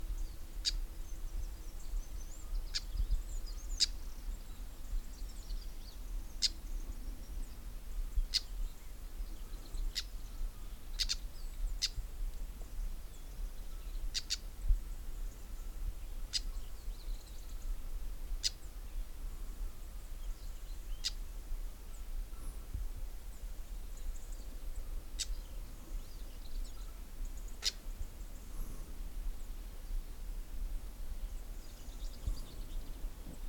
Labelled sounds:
Marmora's Warbler (Curruca sarda)
- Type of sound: call
- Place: monte Albo, Nuoro, Sardinia, Italy
- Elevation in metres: 800
- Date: 2010-09-15 06:45